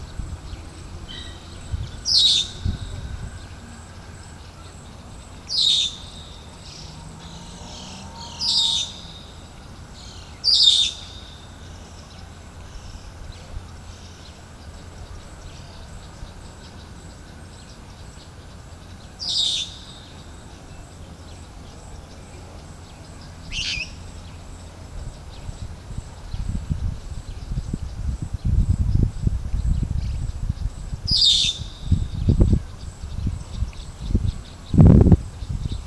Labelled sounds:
Senegal Parrot (Poicephalus senegalus)
- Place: University Campus, Maiduguri, Borno, Nigeria
- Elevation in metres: 340
- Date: 2020-08-20 17:30
- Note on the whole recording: Bird sitting in leafy Neem tree canopy at dusk . Small cluster of thick tree cover. There were initially three individuals. Two flew away living this individual alone. The rapid notes part of recording was when the bird flew away. Similar sound was made by the earlier two. Senegal parrot based on subsequent daytime sightings